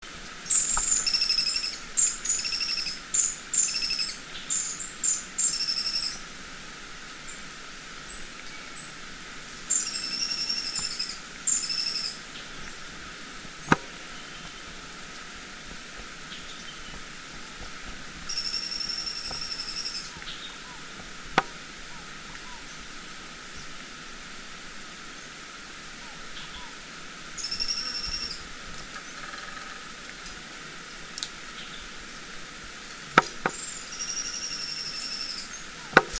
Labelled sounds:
White-barred Piculet (Picumnus cirratus)
- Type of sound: call, song
- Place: Montanha, Espírito Santo, Brazil
- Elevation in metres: 190
- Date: 2018-03-08 15:00
- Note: FCF2411 - Fonoteca Casa da Floresta